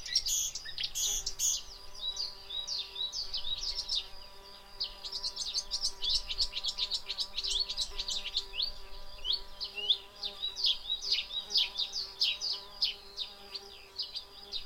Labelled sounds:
Marsh Warbler (Acrocephalus palustris)
- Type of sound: song